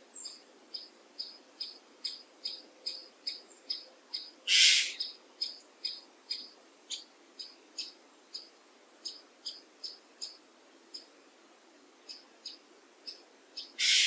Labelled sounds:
Eurasian Jay (Garrulus glandarius)
- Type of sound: alarm call